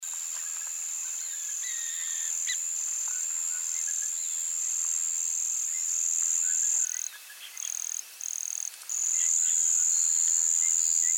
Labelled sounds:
Burrowing Owl (Athene cunicularia)
- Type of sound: call
- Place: Tambopata, Madre de Dios, Peru
- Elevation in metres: 260
- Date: 2005-11-21 18:00
- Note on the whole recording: Natural calls from at least two of four birds in grazed pasture along highway. Late afternoon